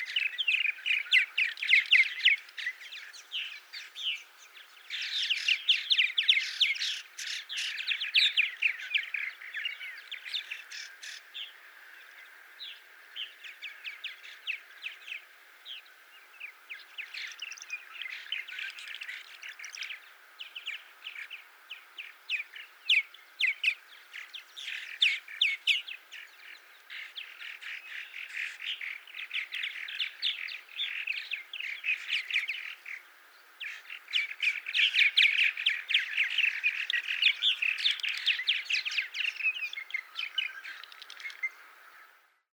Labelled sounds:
Purple Martin (Progne subis)